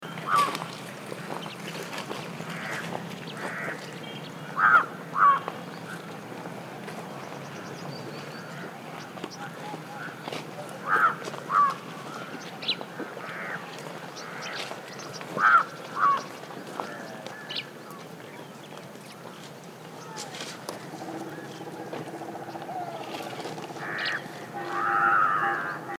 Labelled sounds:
Indian Jungle Crow (Corvus culminatus)
- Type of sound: call
- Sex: male
- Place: gir national park gujarat india, India
- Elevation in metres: 160
- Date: 2013-01-28 06:30